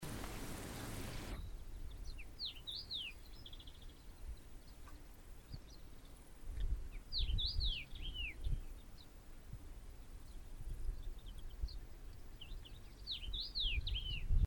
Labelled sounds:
Common Rosefinch (Carpodacus erythrinus)
- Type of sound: song
- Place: Near Ximafang, Xinzhou Shi, Shanxi Sheng, China
- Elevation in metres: 2100
- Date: 2021-07-10 12:30